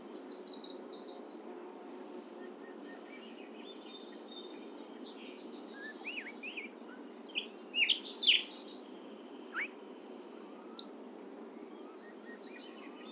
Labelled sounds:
Black-headed Grosbeak (Pheucticus melanocephalus)